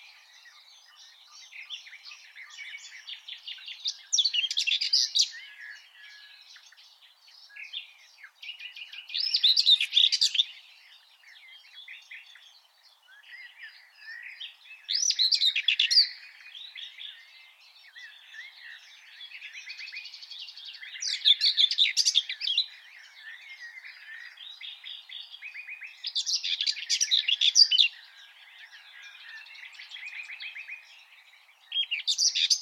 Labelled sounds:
Common Whitethroat (Curruca communis)
- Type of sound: song